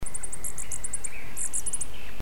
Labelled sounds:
Costa's Hummingbird (Calypte costae)
- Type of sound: flight chase series
- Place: Punta Arena, Baja Sur, Mexico
- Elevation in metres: 10
- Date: 2007-03-21 08:20